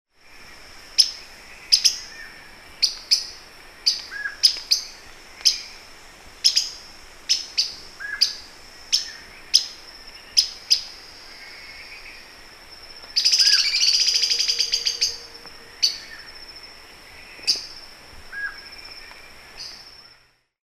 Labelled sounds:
Rufous-breasted Leaftosser (Sclerurus scansor)
- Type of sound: song
- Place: RPPN Fazenda Renópolis, Santo Antônio do Pinhal, São Paulo, Brazil
- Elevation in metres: 1400
- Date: 2016-12-10 19:00